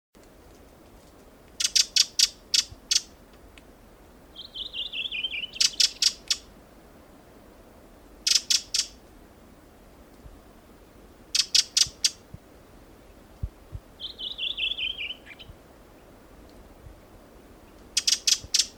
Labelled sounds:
Redwing (Turdus iliacus)
- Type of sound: alarm call, song
- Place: Laukvik, Lofoten, Nordland, Norway
- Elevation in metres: 5
- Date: 2010-06-23 16:00